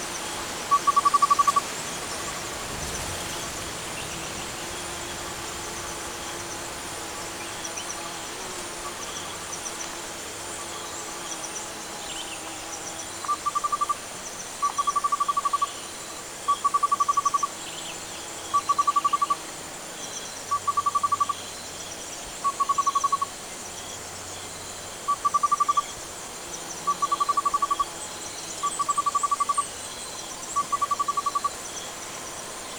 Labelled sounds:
Yellow-rumped Tinkerbird (Pogoniulus bilineatus)
- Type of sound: song